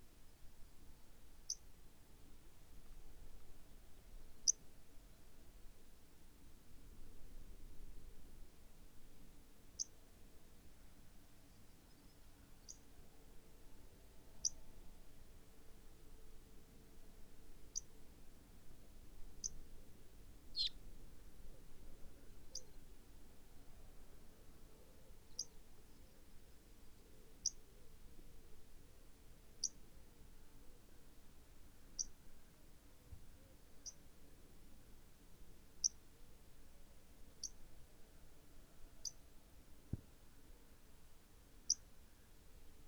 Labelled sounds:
Corn Bunting (Emberiza calandra)